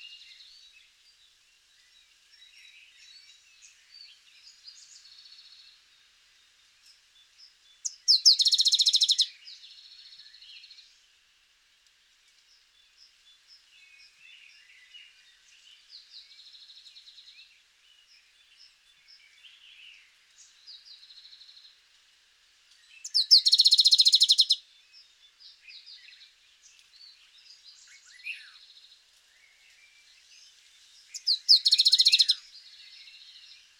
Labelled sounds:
Palestine Sunbird (Cinnyris osea)
- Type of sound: song